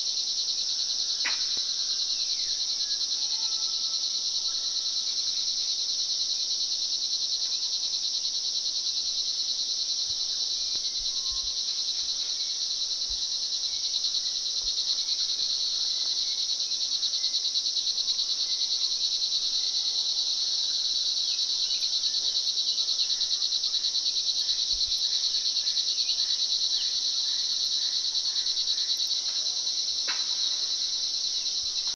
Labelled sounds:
Nankeen Night Heron (Nycticorax caledonicus)
- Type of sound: call